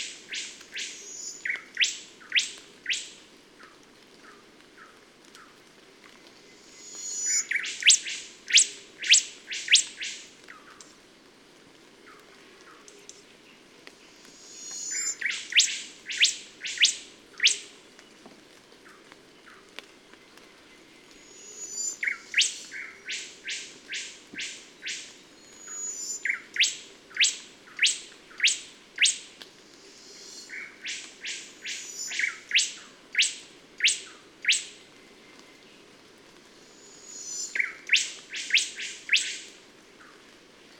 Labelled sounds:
Regent Whistler (Pachycephala schlegelii)
- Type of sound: song